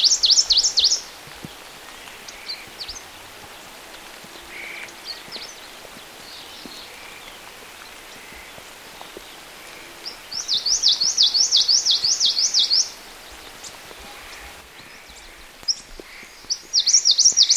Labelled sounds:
Claudia's Leaf Warbler (Phylloscopus claudiae)
- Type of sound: song